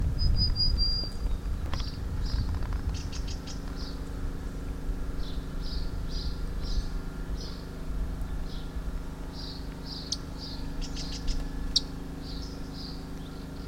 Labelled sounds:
Cretzschmar's Bunting (Emberiza caesia)
- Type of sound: call, song
- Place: Limasol, Cyprus
- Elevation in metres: 850
- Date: 2018-05-28 18:00